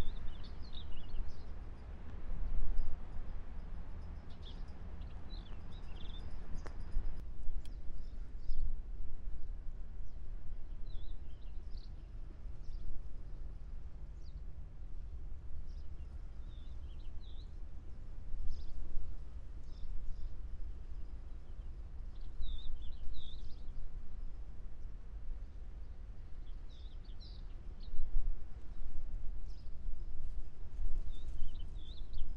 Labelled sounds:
Black Wheatear (Oenanthe leucura)
- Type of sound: song